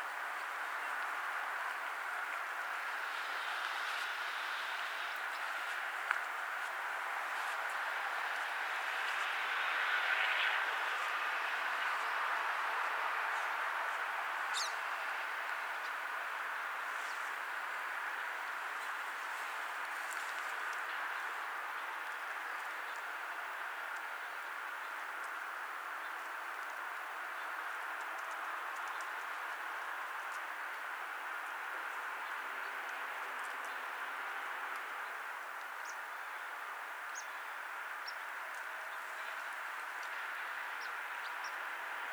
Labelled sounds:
Red Crossbill (Loxia curvirostra)
- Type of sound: call